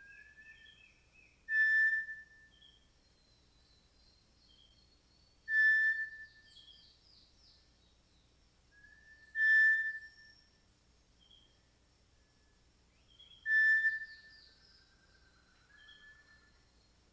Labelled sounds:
Cinereous Tinamou (Crypturellus cinereus)
- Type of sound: song